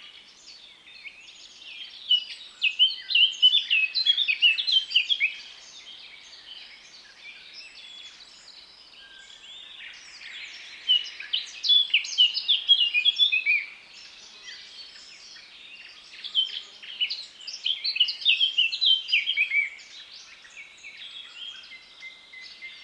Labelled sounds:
Eurasian Blackcap (Sylvia atricapilla)
- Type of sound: song